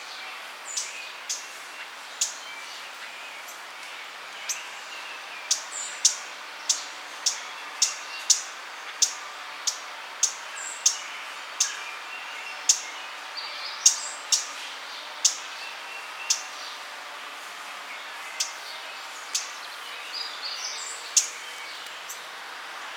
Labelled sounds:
Mourning Warbler (Geothlypis philadelphia)
- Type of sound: call